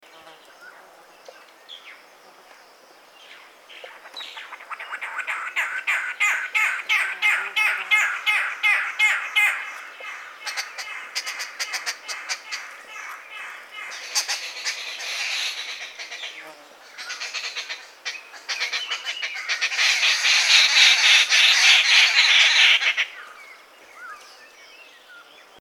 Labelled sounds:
Arrow-marked Babbler (Turdoides jardineii)
- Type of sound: song
- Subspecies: kirkii
- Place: Liwonde NP southern area, Machinga, Southern Region, Malawi
- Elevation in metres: 480
- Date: 2015-12-06 11:11